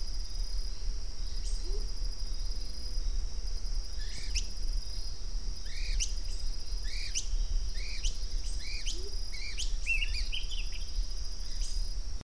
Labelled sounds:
Baird's Flycatcher (Myiodynastes bairdii)
- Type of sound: dawn song